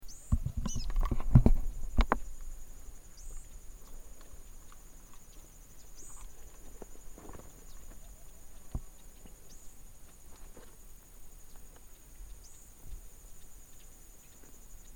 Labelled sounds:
Ibera Seedeater (Sporophila digiacomoi)
- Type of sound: call
- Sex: male
- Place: Estancia San Alonso (CLT), Corrientes, Argentina
- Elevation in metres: 60
- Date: 2011-02-20 12:00
- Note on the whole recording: Ind. 16 Sporophila digiacomoi sp. nov. (Lopez-Lanus 2015). BLL 306-016. Corte original total (especimen acustico para estudio)